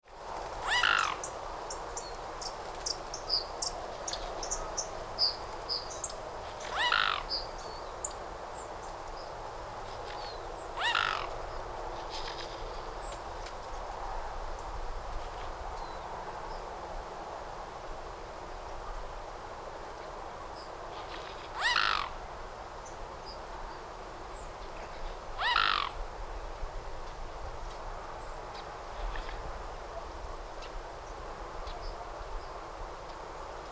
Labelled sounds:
Mute Swan (Cygnus olor)
- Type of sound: call
- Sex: male
- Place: Działdowo, działdowski, warmińsko-mazurskie, Poland
- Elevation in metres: 150
- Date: 2017-10-14 08:30